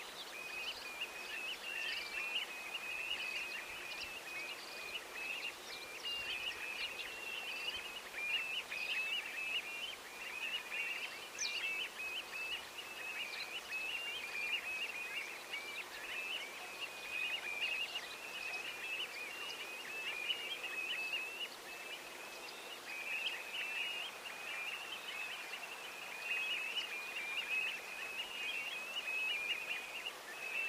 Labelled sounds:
Common Ringed Plover (Charadrius hiaticula)